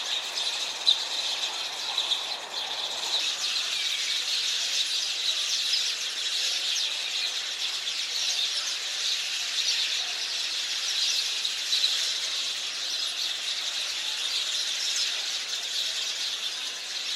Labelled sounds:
House Sparrow (Passer domesticus)